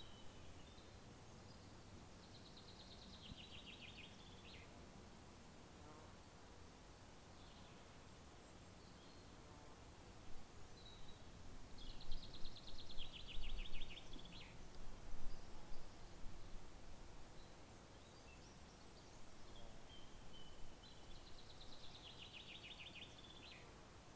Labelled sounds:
Common Chaffinch (Fringilla coelebs)
- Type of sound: song